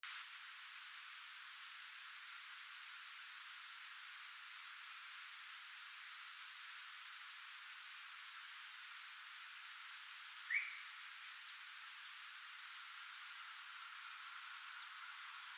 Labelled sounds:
Goldcrest (Regulus regulus)
- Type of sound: call, song
- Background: Coal Tit (Periparus ater)
- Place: augsburg-siebentischwald-ehem. behringer hof, Germany
- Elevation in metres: 500
- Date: 2017-03-11 14:00